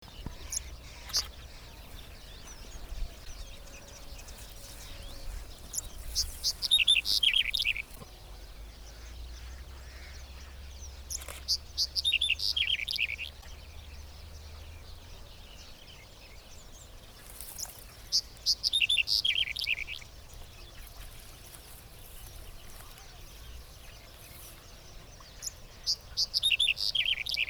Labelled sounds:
Red-headed Bunting (Emberiza bruniceps)
- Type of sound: song
- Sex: male
- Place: Jizzakh District, Jizzakh Province, Uzbekistan
- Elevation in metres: 300
- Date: 2014-05-07 04:30